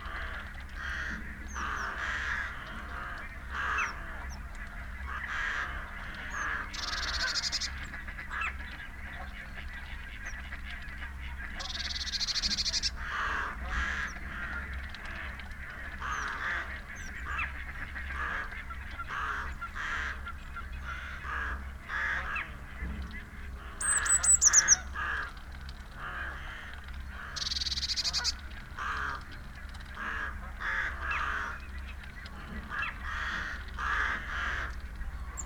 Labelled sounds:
Rook (Corvus frugilegus)